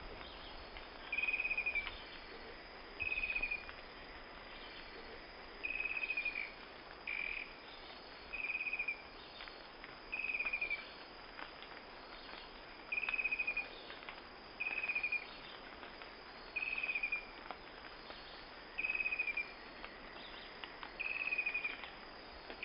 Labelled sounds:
White-bellied Pygmy Tyrant (Myiornis albiventris)
- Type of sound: dawn song
- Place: Franz Tamayo, La Paz Department, Bolivia
- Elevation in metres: 750
- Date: 2021-12-02 05:48